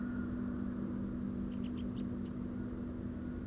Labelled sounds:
Ring Ouzel (Turdus torquatus)
- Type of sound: nocturnal flight call
- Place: Saint-Junien, Haute-Vienne, Nouvelle-Aquitaine, France
- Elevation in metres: 220
- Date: 2021-10-13 05:05